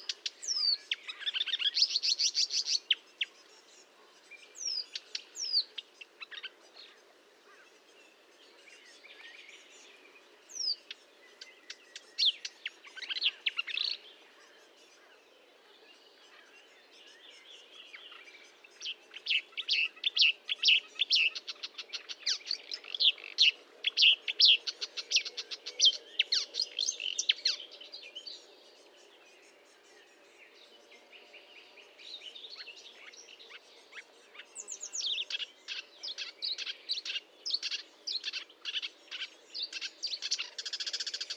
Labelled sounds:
Marsh Warbler (Acrocephalus palustris)
- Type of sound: song